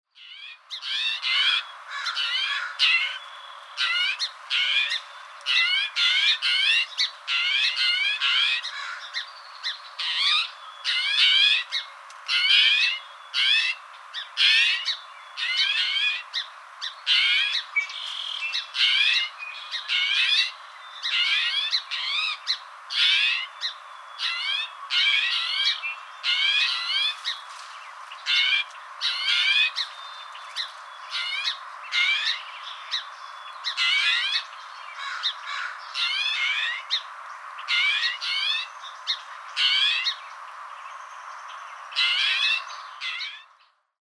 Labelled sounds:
Spotted Towhee (Pipilo maculatus)
- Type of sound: alarm call
- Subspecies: oregonus
- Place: Juanita Bay Park, King County, WA, United States
- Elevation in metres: 5
- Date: 2009-04-21 9:05